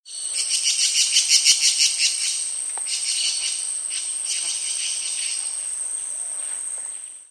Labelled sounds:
Golden-winged Parakeet (Brotogeris chrysoptera)
- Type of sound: flight call
- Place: Roura, Beauséjour, French Guiana
- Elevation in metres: 110
- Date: 2019-09-28 15:00